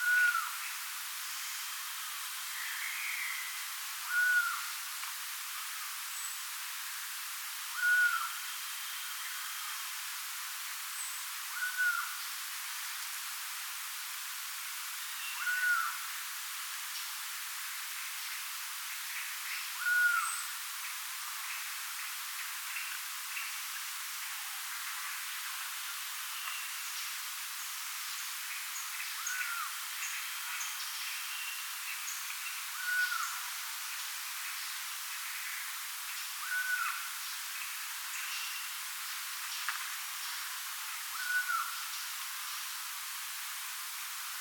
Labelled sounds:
Bar-tailed Trogon (Apaloderma vittatum)
- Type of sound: call